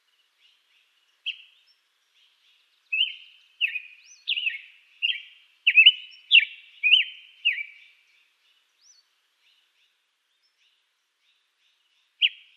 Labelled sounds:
Hepatic Tanager (Piranga hepatica)